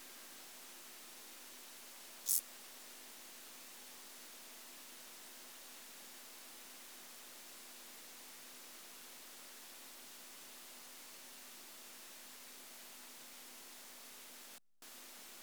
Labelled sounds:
Field Grasshopper (Chorthippus brunneus)
- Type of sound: calling song